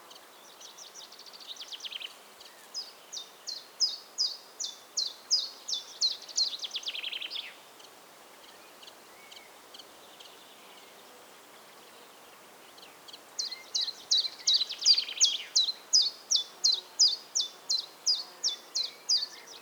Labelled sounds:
Common Chiffchaff (Phylloscopus collybita)
- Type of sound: song